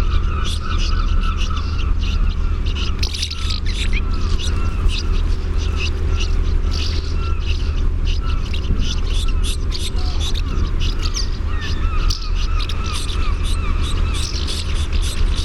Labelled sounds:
Common House Martin (Delichon urbicum)